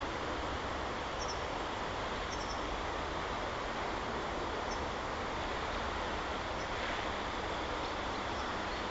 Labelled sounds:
Dunnock (Prunella modularis)
- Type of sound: call
- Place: Russian Federation Urzhumka, Russian Federation
- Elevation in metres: 100
- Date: 2012-09-12